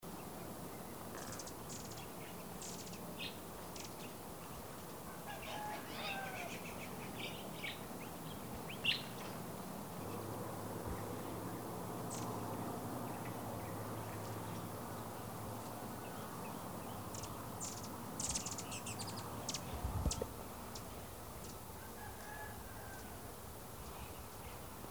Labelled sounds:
Beautiful Sheartail (Calothorax pulcher)
- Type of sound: call
- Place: Oaxaca, El Yagul Ruins, Mexico
- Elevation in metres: 1690
- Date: 2007-03-02 09:55